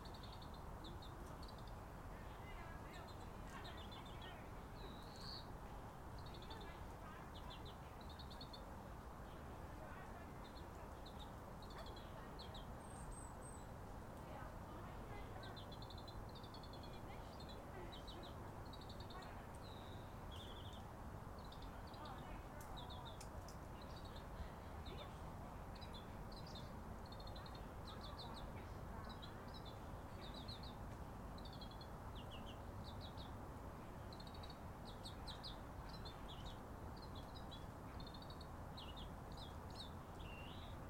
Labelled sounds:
Grey-capped Greenfinch (Chloris sinica)